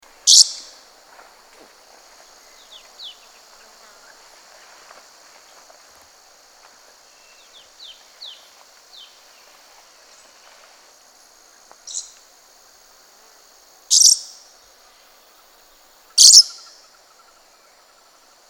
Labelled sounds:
Cardinal Lory (Pseudeos cardinalis)
- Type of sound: flight call
- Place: Isabel Island - 500m sw of Tiratonga village, Solomon Islands
- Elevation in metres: 500
- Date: 2015-09-22 08:21